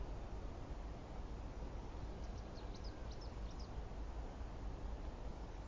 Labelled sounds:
Cetti's Warbler (Cettia cetti)
- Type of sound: call, song
- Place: Apex Lake (near Burnham-on-Sea), Somerset, England, United Kingdom
- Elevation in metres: 10
- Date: 2021-10-13 08:15